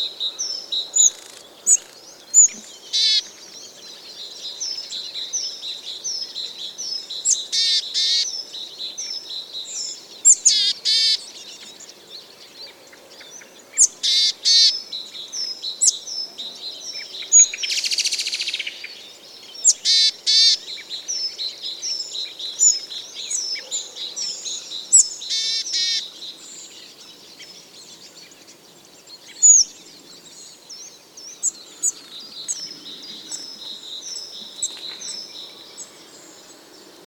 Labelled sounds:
Willow Tit (Poecile montanus)
- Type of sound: call